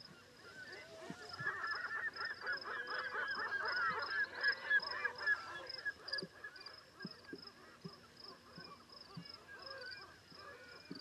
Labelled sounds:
California Gull (Larus californicus)
- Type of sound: call